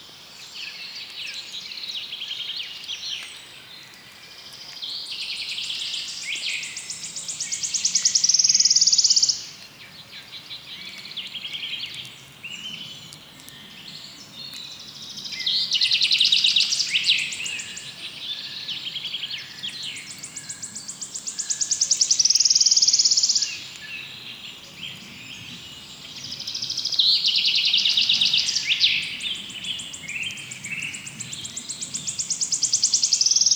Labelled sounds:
Wood Warbler (Phylloscopus sibilatrix)
- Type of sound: song